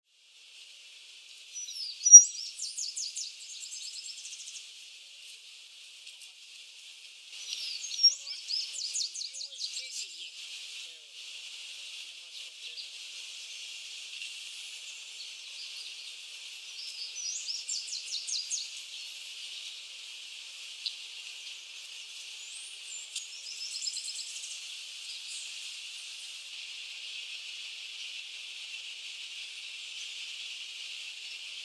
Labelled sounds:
Choco Brushfinch (Atlapetes crassus)
- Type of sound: call, song
- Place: Reserva Las Tangaras, Mindo, Pichincha, Ecuador
- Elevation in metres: 1400
- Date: 2013-12-09 08:41
- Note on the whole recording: Three individuals present. Habitat: scrub, grassland, second growth and primary forest